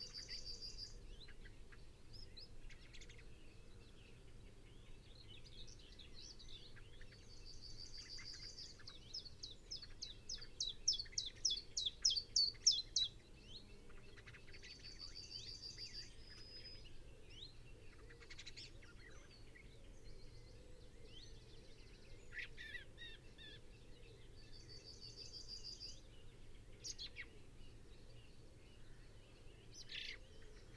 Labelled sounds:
Common Chiffchaff (Phylloscopus collybita)
- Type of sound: song